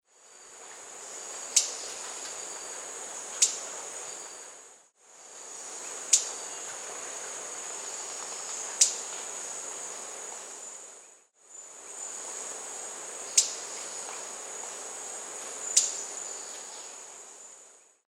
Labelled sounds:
Sulphur-rumped Myiobius (Myiobius sulphureipygius)
- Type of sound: call
- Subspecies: aureatus
- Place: Esmeraldas: San Miguel, Río Cayapas, Ecuador
- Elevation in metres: 70